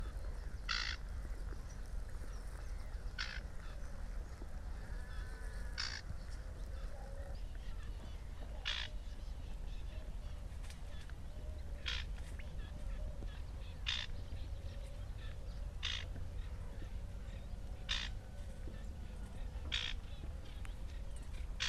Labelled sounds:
Eurasian Reed Warbler (Acrocephalus scirpaceus)
- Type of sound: alarm call
- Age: adult
- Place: Genêts, Manche, Normandy, France
- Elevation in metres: 10
- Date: 2023-08-20 07:00